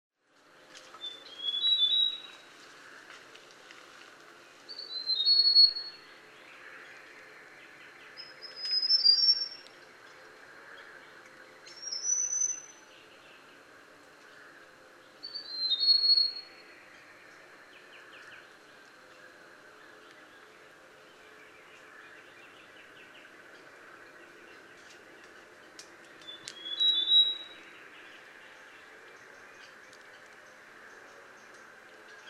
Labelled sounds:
Mountain Tailorbird (Phyllergates cucullatus)